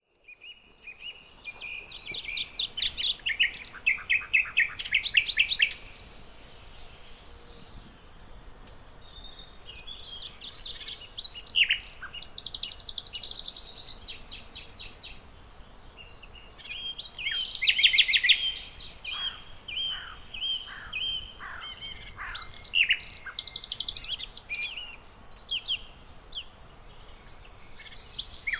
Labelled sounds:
Common Nightingale (Luscinia megarhynchos)
- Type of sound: song
- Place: Arrondissement de Châtellerault (near Berthegon), Vienne, Nouvelle-Aquitaine, France
- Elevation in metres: 80
- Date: 2021-04-28 12:00